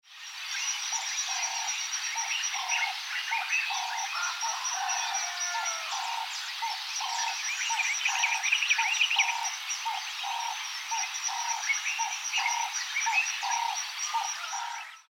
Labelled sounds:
Ring-necked Dove (Streptopelia capicola)
- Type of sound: song
- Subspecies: tropica
- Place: Songo, Chemelil District, Kenya
- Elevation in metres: 1400
- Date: 2016-10-27 08:00